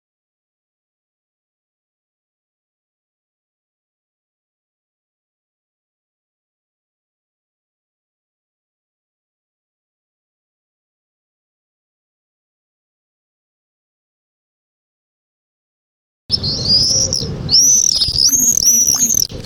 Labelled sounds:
Common Swift (Apus apus)
- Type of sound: flight call
- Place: Arrondissement d'Angers (near Écouflant), Maine-et-Loire, Pays de la Loire, France
- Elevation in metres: 20
- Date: 2022-07-15 08:30